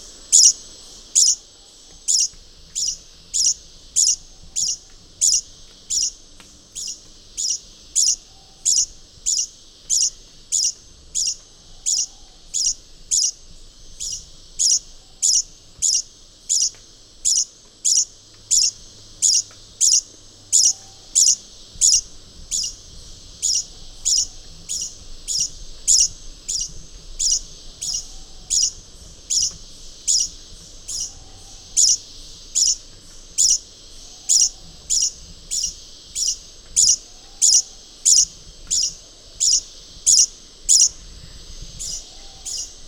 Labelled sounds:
Long-billed Hermit (Phaethornis longirostris)
- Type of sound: song